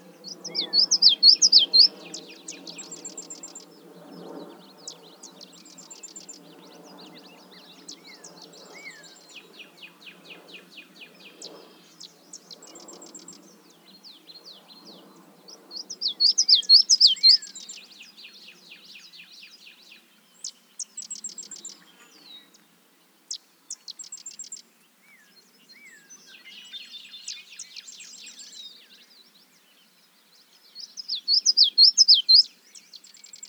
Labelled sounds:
Common Yellowthroat (Geothlypis trichas)
- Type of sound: song